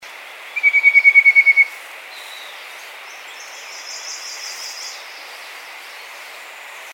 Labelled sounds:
Rufous-capped Babbler (Cyanoderma ruficeps)
- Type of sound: song
- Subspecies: davidi
- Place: Wu Yi-Peng, Sichuan, China
- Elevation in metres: 2250
- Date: 2006-04-24 09:00